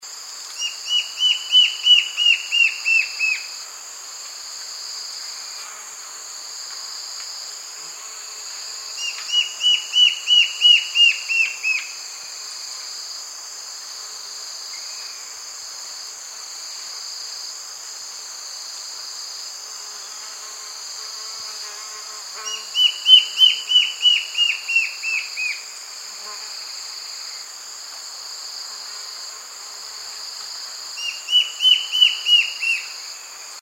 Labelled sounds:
Black-faced Antbird (Myrmoborus myotherinus)
- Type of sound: song
- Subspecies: myotherinus
- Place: Amazonia Lodge, Alto Madre de Dios, Peru
- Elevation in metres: 640
- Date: 2003-05-27 09:30